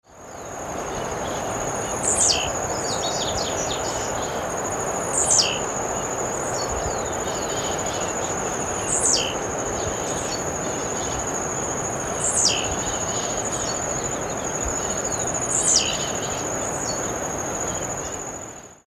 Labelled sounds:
Blue-black Grassquit (Volatinia jacarina)
- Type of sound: song
- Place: Argentina Jujuy: 1 km N PN Calilegua: Bananal, Argentina
- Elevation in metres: 600
- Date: 2000-02-20 15:15